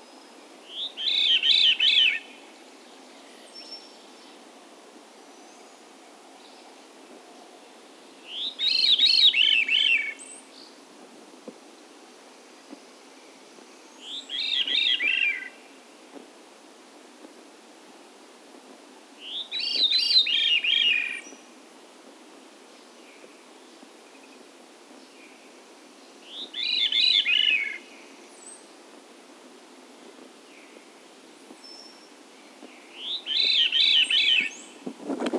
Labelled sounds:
Veery (Catharus fuscescens)